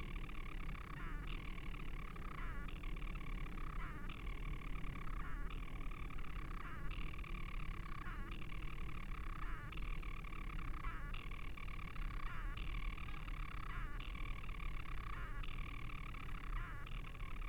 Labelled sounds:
European Storm Petrel (Hydrobates pelagicus)
- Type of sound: song